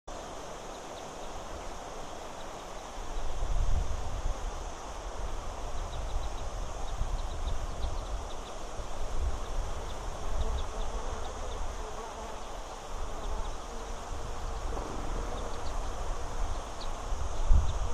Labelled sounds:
Red Crossbill (Loxia curvirostra)
- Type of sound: call, flight call, song
- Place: refugio de la serpiente, estepa, Sevilla, Andalucía, Spain
- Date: 2015-07-17
- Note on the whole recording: La grabación duró horas, los momentos en los que esta especie aparece están separados por pausas. En un punto de agua a las horas de más calor. Se puede oír gran número de cigarras Cicada Barbara cantando, y muchas abejas Apis Mellifera recogiendo agua. En este refugio se ha restaurado una casa antigua de pueblo, se han plantado árboles y se han instalado comederos, bebederos y una estación de anillamiento. Se están realizando gran cantidad de actividades en el lugar